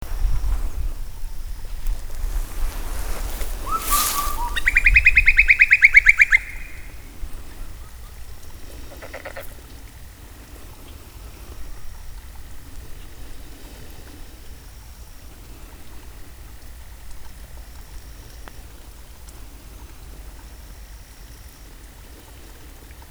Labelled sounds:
Indian Cuckoo (Cuculus micropterus)
- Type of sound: call, song
- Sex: female, male
- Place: Khasanskiy rayon, Primorskiy kray, Russian Federation
- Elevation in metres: 130
- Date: 2015-05-27 08:00